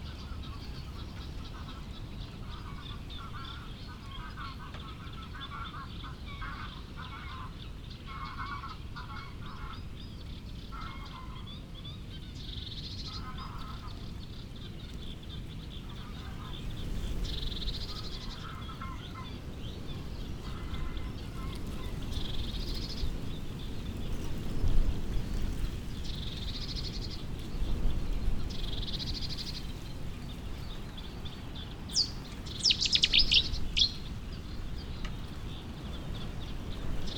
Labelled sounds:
Cetti's Warbler (Cettia cetti)
- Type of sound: song